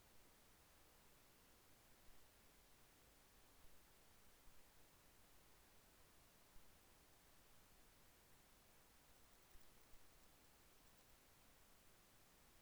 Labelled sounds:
Odontura glabricauda
- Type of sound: calling song